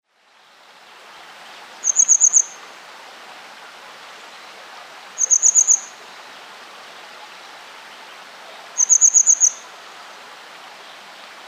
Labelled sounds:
Grey Wagtail (Motacilla cinerea)
- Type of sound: song
- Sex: male
- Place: Żabnica, Śląskie Voivodeship, Poland
- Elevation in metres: 500
- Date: 2015-06-13 05:30
- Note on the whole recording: habitat: mountain village